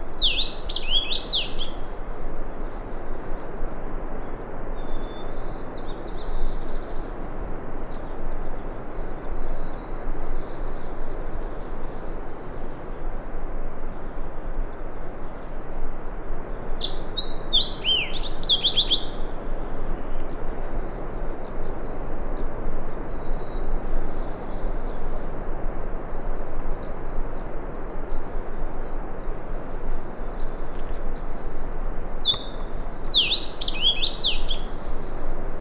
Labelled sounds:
Sooty Fox Sparrow (Passerella unalaschcensis)
- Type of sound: song